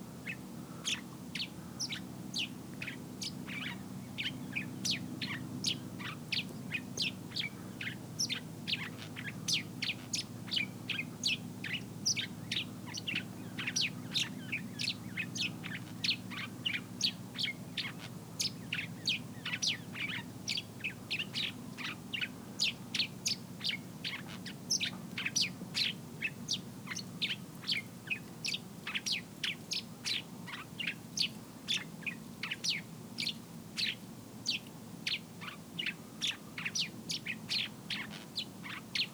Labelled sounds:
Yellow-throated Sparrow (Gymnoris xanthocollis)